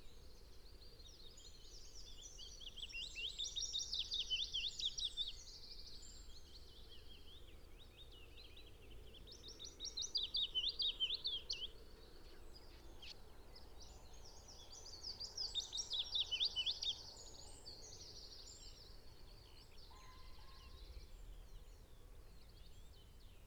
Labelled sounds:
Willow Warbler (Phylloscopus trochilus)
- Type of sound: call, song
- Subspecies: trochilus
- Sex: male
- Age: adult
- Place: Ryedale District, (near West Lutton), North Yorkshire, England, United Kingdom
- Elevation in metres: 100
- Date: 2022-04-15 06:19